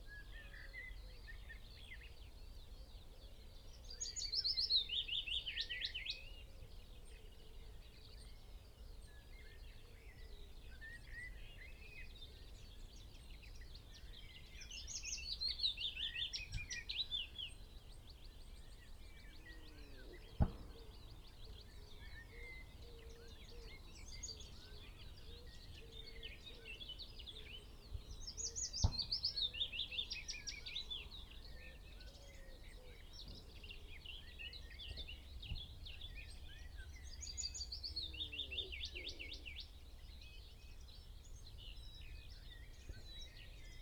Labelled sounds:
Willow Warbler (Phylloscopus trochilus)
- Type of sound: song